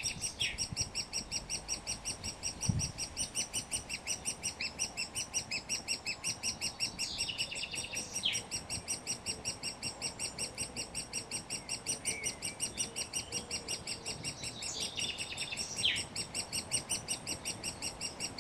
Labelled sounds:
Great Spotted Woodpecker (Dendrocopos major)